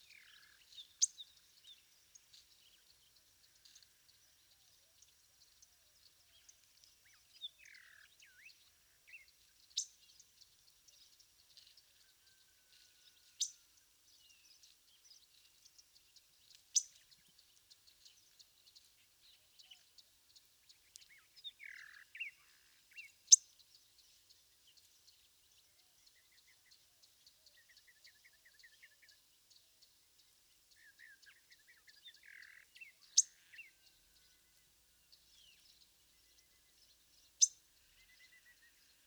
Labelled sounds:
Virginia's Warbler (Leiothlypis virginiae)
- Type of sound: call